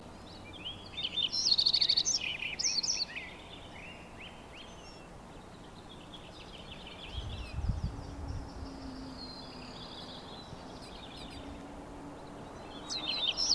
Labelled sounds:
Lincoln's Sparrow (Melospiza lincolnii)
- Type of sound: song
- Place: Big Pines Meadow, San Gabriel Mountains, Los Angeles County, California, United States
- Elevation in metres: 2100
- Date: 2012-06-01 10:27